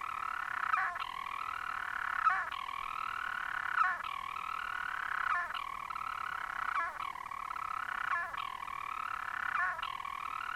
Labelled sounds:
European Storm Petrel (Hydrobates pelagicus)
- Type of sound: song